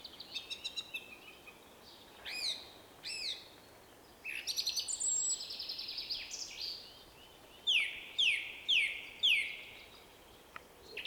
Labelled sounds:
Song Thrush (Turdus philomelos)
- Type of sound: song